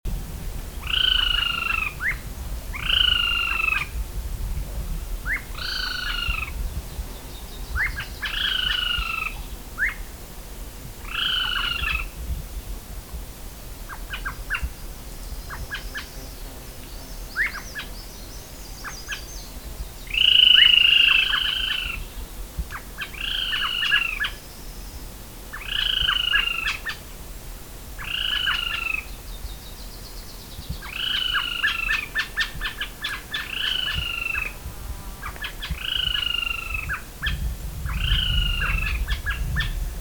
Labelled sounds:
Pale-bellied Tapaculo (Scytalopus griseicollis)
- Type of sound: call
- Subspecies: griseicollis
- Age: adult
- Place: Puerta de rayo, Ventorrillo, vereda El páramo, Subachoque, Cundinamarca, Colombia
- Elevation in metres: 3000
- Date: 2019-05-04 07:43